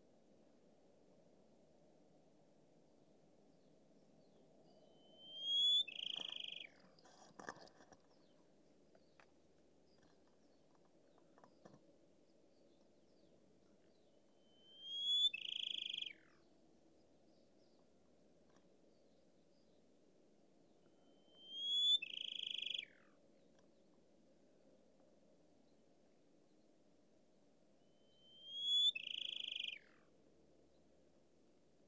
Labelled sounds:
African Rock Pipit (Anthus crenatus)
- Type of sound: song